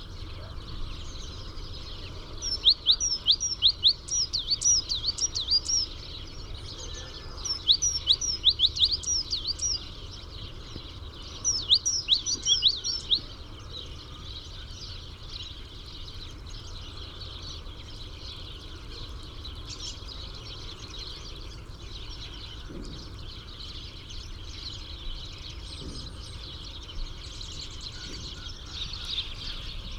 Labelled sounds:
Coal Tit (Periparus ater)
- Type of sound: call